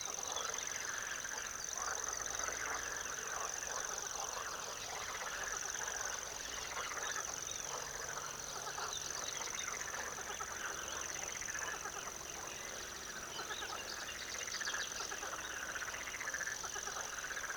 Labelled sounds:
Common Grasshopper Warbler (Locustella naevia)
- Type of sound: song